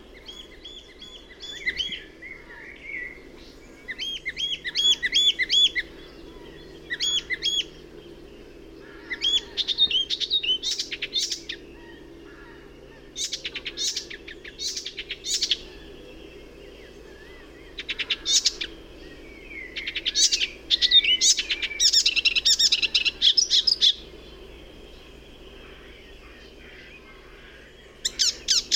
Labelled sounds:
Icterine Warbler (Hippolais icterina)
- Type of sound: song